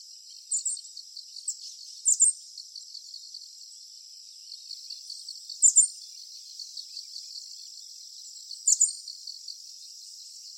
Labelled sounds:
Philippine Hanging Parrot (Loriculus philippensis)
- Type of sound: call
- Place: Mount Kitanglad Range Natural Park (near Malaybalay City), Bukidnon, Northern Mindanao, Philippines
- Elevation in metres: 1700
- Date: 2016-03-26 07:00